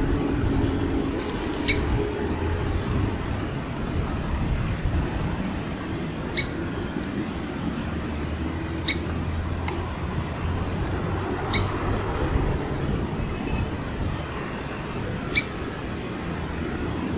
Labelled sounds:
Golden Grosbeak (Pheucticus chrysogaster)
- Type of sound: alarm call